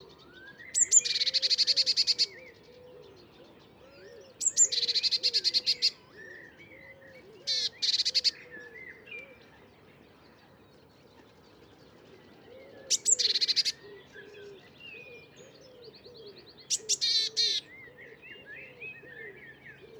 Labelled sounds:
Willow Tit (Poecile montanus)
- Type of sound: call
- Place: Wheldrake Ings NR, York, England, United Kingdom
- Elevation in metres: 10
- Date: 2023-04-17 06:00